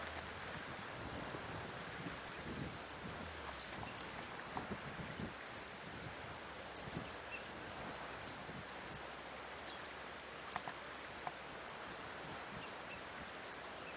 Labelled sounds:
Bay-capped Wren-Spinetail (Spartonoica maluroides)
- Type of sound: call
- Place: Mostardas, Rio Grande do Sul, Brazil
- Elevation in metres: 10
- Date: 2021-11-10 7:12